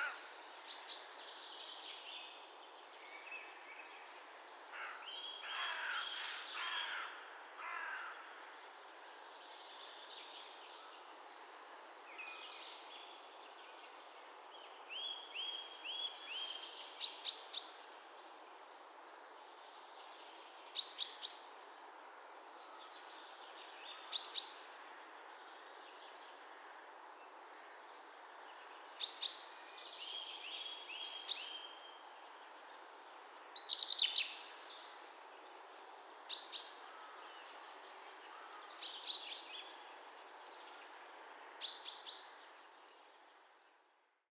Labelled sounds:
Short-toed Treecreeper (Certhia brachydactyla)